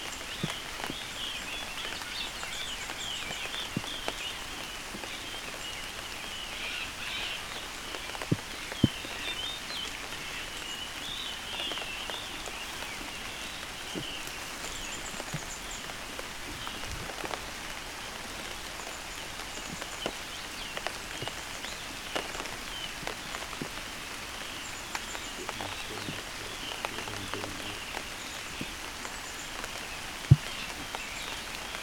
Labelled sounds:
White-chinned Myzomela (Myzomela albigula)
- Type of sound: call
- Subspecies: pallidior
- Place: Pana Pom Pom, Deboyne Islands, Milne Bay Province, Papua New Guinea
- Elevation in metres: 30
- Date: 2016-04-27 15:30
- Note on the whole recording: Seen earlier and tied to vocalization although this particular one is not